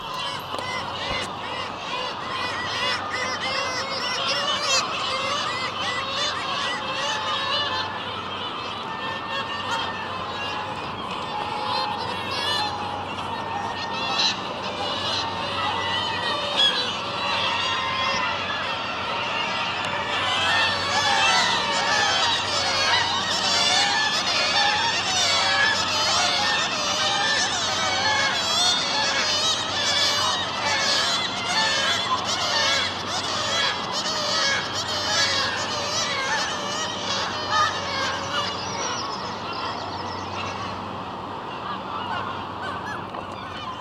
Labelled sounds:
Black-legged Kittiwake (Rissa tridactyla)
- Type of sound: song
- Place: Boulogne-sur-Mer, Pas-de-Calais, Nord-Pas-de-Calais Picardie, France
- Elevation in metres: 10
- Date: 2018-04-07 07:30